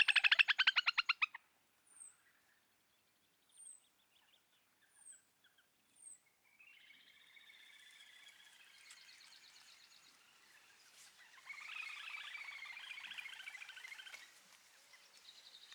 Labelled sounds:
Little Grebe (Tachybaptus ruficollis)
- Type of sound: song